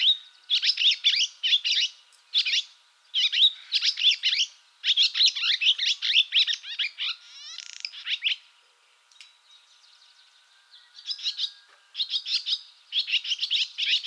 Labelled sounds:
Barn Swallow (Hirundo rustica)
- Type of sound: song